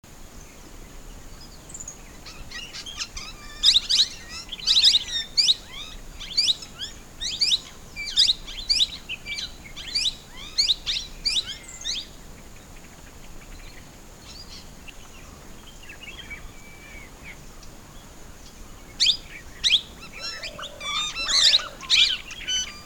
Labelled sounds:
Plum-headed Parakeet (Psittacula cyanocephala)
- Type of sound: call
- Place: Sholur, Nilgiris, Tamil Nadu, India
- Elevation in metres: 1100
- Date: 1998-12-06 07:30